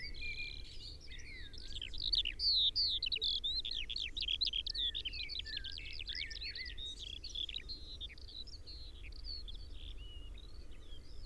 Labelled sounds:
Eurasian Skylark (Alauda arvensis)
- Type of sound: song
- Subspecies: arvensis
- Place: Ryedale District (near Helperthorpe), North Yorkshire, England, United Kingdom
- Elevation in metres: 80
- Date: 2023-05-09 06:21